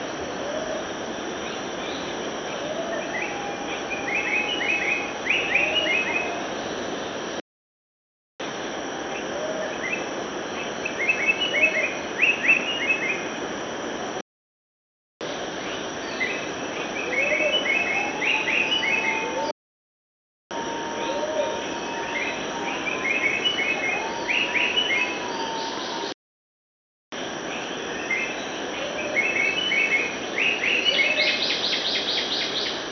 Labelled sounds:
Japanese Paradise Flycatcher (Terpsiphone atrocaudata)
- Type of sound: song
- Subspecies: periophthalmica
- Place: Lanyu Township, Taitung County, Taiwan Province, Taiwan
- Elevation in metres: 60
- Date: 2014-05-10 06:30
- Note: Lowpass filter (3501Hz) has been applied to reduce high frequency insect noises